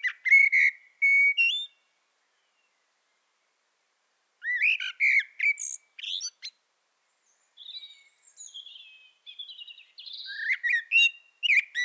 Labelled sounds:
Common Blackbird (Turdus merula)
- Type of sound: song